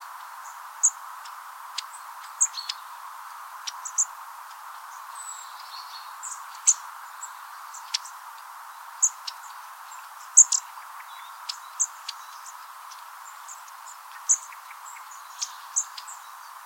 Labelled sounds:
Long-tailed Tit (Aegithalos caudatus)
- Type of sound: call
- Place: Augsburg, Lech km 47, 0--km 50, 4, Germany
- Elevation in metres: 500
- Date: 2014-01-16 09:30
- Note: in mixed forest, at path of riverside "Lech"